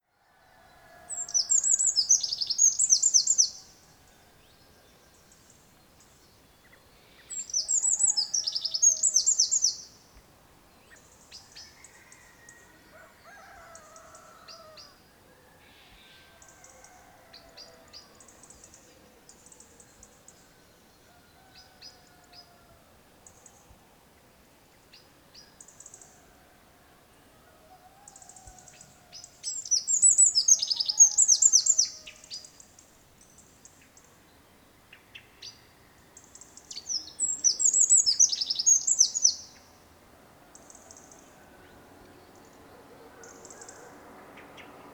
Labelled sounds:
Eurasian Wren (Troglodytes troglodytes)
- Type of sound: song
- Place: Centre de Camping, Ain Soltane, Ghardimaou, Gouvernorat de Jendouba, Tunisia
- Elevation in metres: 750
- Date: 2015-11-13 06:40